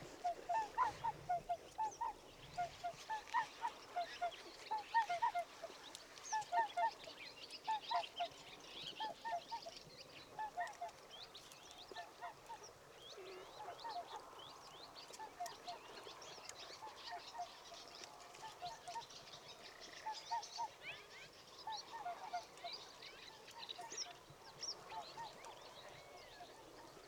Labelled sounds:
Whooper Swan (Cygnus cygnus)
- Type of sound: alarm call
- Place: Zereg, Khovd, Mongolia
- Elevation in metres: 1100
- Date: 2022-09-04 08:30